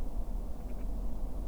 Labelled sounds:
Fieldfare (Turdus pilaris)
- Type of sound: nocturnal flight call
- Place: Great Britain (near Severn Beach), South Gloucestershire, England, United Kingdom
- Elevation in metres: 10
- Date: 2020-04-03 21:21
- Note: No modifications, bird not seen